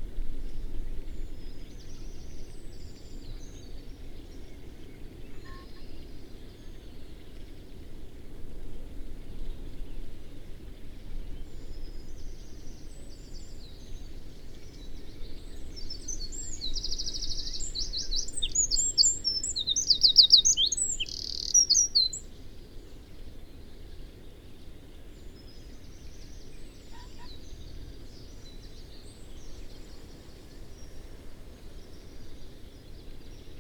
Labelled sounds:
Eurasian Wren (Troglodytes troglodytes)
- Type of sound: song